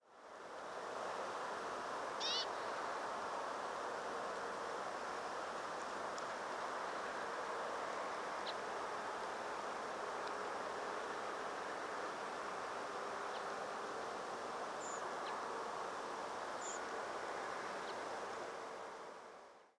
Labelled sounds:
Brambling (Fringilla montifringilla)
- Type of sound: nocturnal flight call
- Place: Tarnos, Landes, Nouvelle-Aquitaine, France
- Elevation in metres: 40
- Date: 2021-11-06 06:36